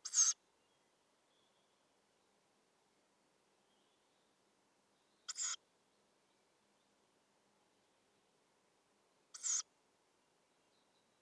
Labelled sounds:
Tawny Owl (Strix aluco)
- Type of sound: begging call